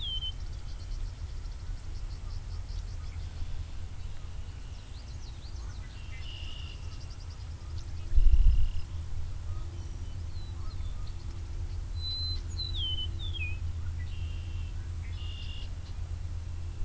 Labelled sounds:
Eastern Meadowlark (Sturnella magna)
- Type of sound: song